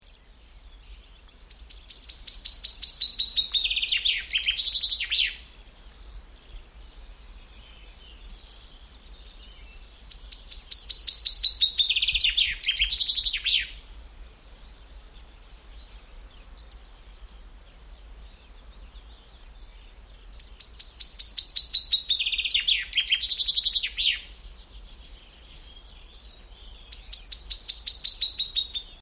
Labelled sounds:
Common Chaffinch (Fringilla coelebs)
- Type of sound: song
- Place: Miedzygorze, Silesia, Poland
- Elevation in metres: 600
- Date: 2008-05-31 9:21